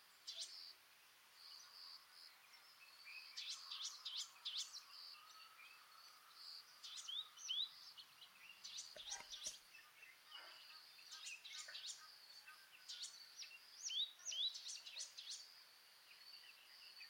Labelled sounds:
Golden-breasted Bunting (Emberiza flaviventris)
- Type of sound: song